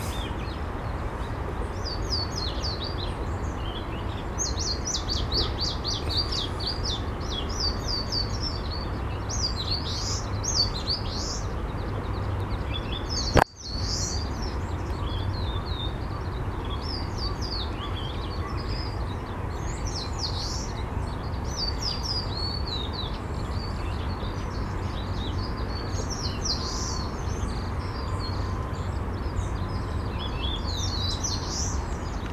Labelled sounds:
Grey Bunting (Emberiza variabilis)
- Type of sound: song
- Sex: male
- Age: adult
- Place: osaka, Japan
- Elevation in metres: 0
- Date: 2023-04-18 07:12